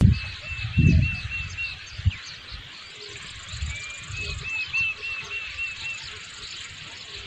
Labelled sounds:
Diederik Cuckoo (Chrysococcyx caprius)
- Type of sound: song
- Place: Mandegee farm, oloitoktok, Kenya
- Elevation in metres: 1500
- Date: 2020-12-30 8:57